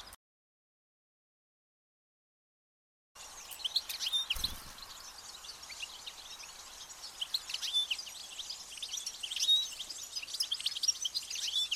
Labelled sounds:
European Goldfinch (Carduelis carduelis)